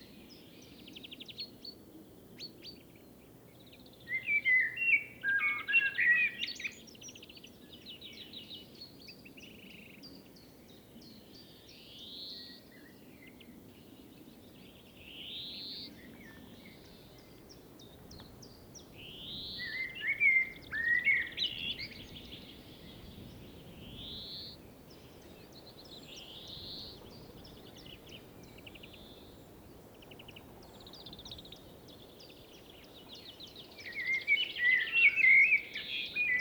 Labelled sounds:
Common Blackbird (Turdus merula)
- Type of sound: song